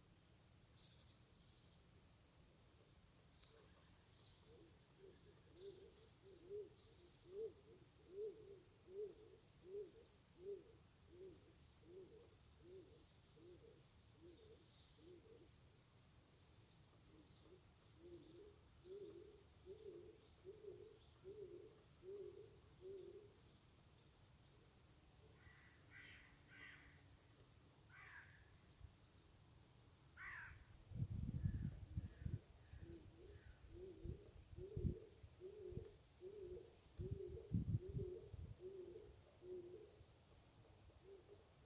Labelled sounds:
Stock Dove (Columba oenas)
- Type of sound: song